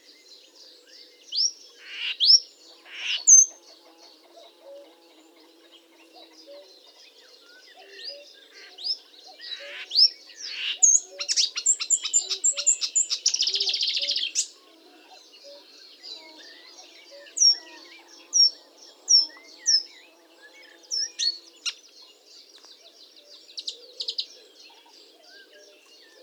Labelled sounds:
Marsh Warbler (Acrocephalus palustris)
- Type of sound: song